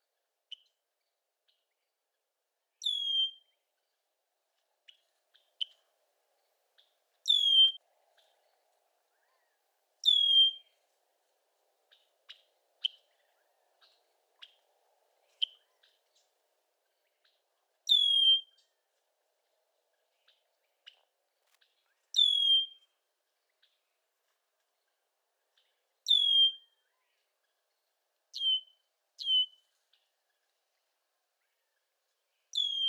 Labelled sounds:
Red-winged Blackbird (Agelaius phoeniceus)
- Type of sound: call